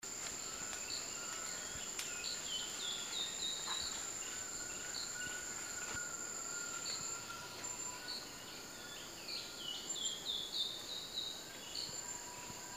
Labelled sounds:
Long-winged Antwren (Myrmotherula longipennis)
- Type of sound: song
- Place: Belterra, PA - Bacia 261, Brazil
- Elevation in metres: 261
- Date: 2010-10-24 7:00